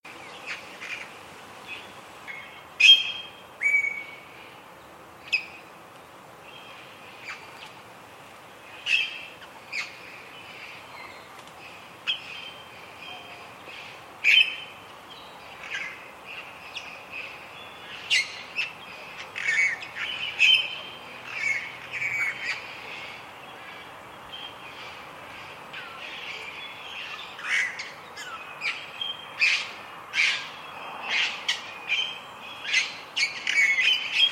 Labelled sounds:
Cape Parrot (Poicephalus robustus)
- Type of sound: call
- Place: East London (near King William's Town), Amatole, Eastern Cape, South Africa
- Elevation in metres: 400
- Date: 2016-04-23 07:30
- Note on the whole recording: A small flock of parrots seen calling from a tree top in a suburban garden